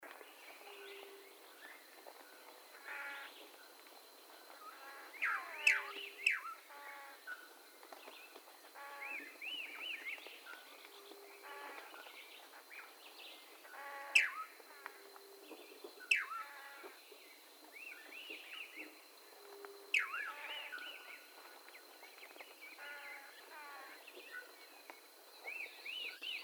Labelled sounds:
Blue Manakin (Chiroxiphia caudata)
- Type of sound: song
- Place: Parque Estatal Carlos Botelho, Sao Paulo state, Brazil
- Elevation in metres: 750
- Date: 2006-11-01 07:45
- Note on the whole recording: Songs from a lek from 2-3m up at edge near small marshy area. Humid upper-Tropical zone forest